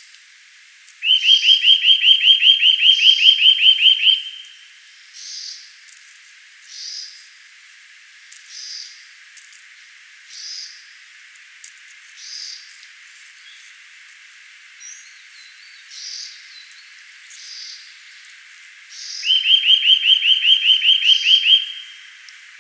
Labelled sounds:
Eurasian Nuthatch (Sitta europaea)
- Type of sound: call